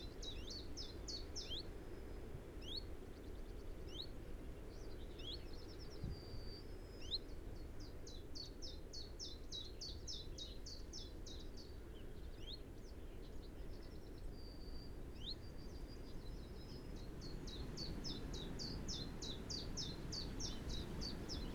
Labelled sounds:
Common Chiffchaff (Phylloscopus collybita)
- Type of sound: call, song
- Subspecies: collybita
- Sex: female, male
- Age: adult
- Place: Ryedale District (near Helperthorpe), North Yorkshire, England, United Kingdom
- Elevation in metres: 80
- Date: 2022-05-27 07:03
- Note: Chiffchaff song ... call ... not edited ... background noise ... recorded close to nest site